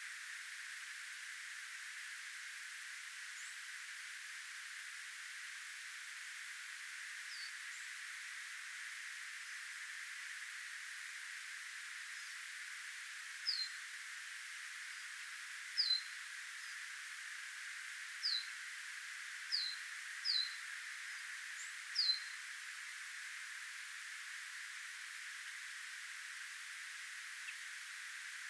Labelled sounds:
Coal Tit (Periparus ater)
- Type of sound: call